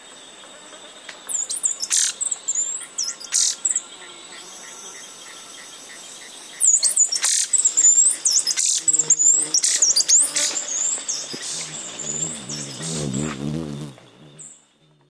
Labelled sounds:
Yellow-shouldered Grosbeak (Parkerthraustes humeralis)
- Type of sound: song